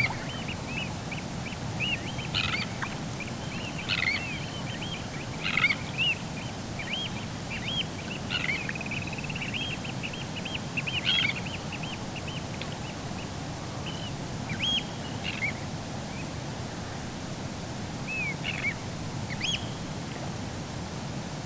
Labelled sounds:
Sandwich Tern (Thalasseus sandvicensis)
- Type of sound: nocturnal flight call